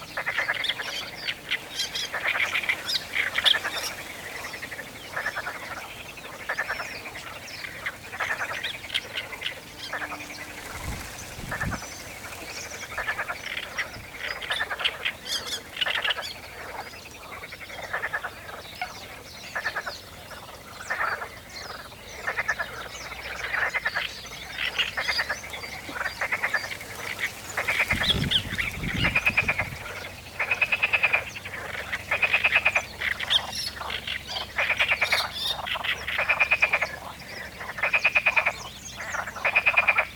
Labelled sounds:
Great Reed Warbler (Acrocephalus arundinaceus)
- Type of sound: song